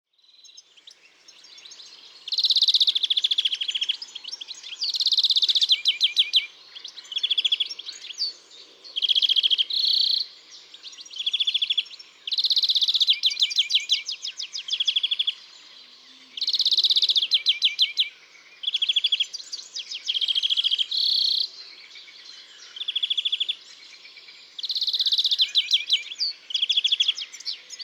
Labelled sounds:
European Greenfinch (Chloris chloris)
- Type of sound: song
- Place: Biebrza National Park, Poland
- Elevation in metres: 110
- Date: 2016-05-14 06:18